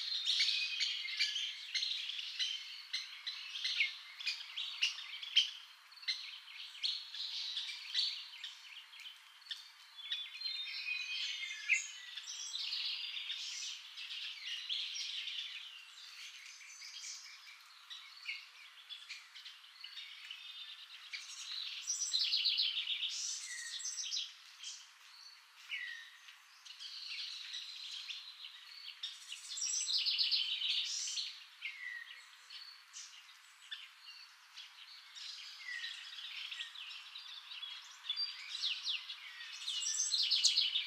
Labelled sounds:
Bullock's Oriole (Icterus bullockii)